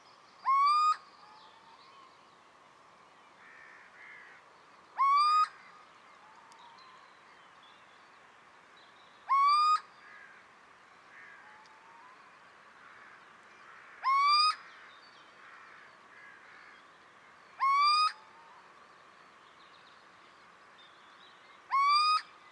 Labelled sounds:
Little Owl (Athene noctua)